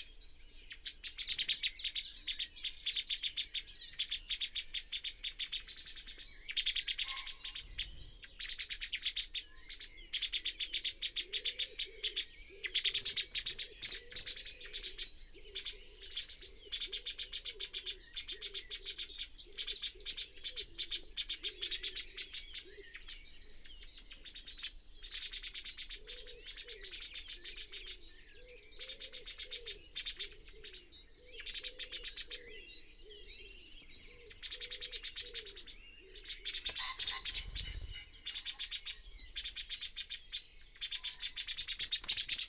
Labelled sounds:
Common Blackbird (Turdus merula)